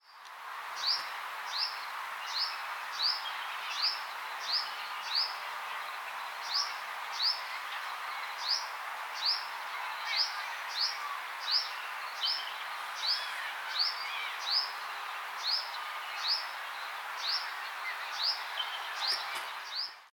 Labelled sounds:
Purple Sunbird (Cinnyris asiaticus)
- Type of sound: call
- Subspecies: brevirostris
- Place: Yas Park 2 (near Abu Dhabi), Abu Dhabi, United Arab Emirates
- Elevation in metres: 0
- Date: 2024-02-20 18:00